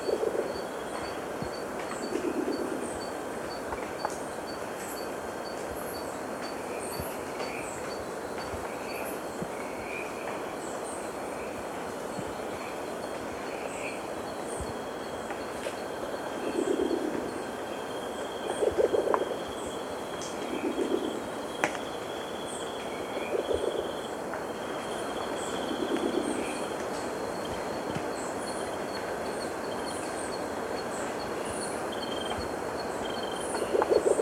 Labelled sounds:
Tawny-browed Owl (Pulsatrix koeniswaldiana)
- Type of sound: song